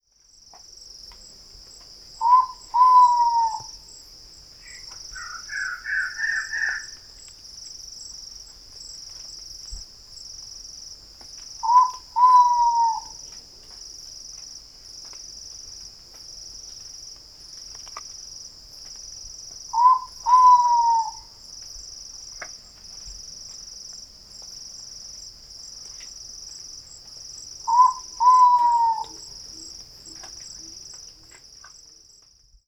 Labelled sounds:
Ivory-breasted Pitta (Pitta maxima)
- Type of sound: song
- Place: KM11 trail - Sidangoli Road, Halmahera, Indonesia
- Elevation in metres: 380
- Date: 2014-11-17 07:30